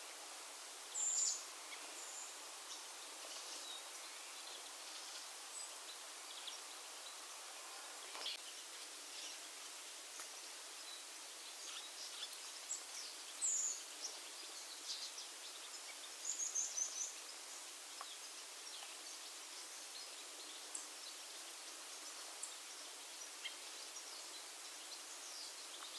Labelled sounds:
Redwing (Turdus iliacus)
- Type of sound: call